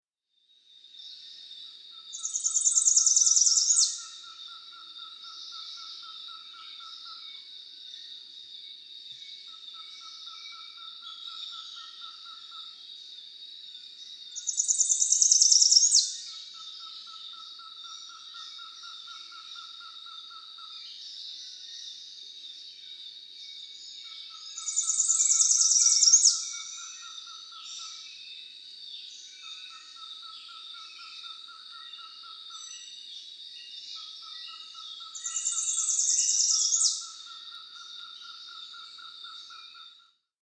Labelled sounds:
Tropical Parula (Setophaga pitiayumi)
- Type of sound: song
- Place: Las Heliconias Lodge, Alajuela, Costa Rica
- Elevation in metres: 800
- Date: 2010-03-26 07:10
- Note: (Background: Violaceous Trogon)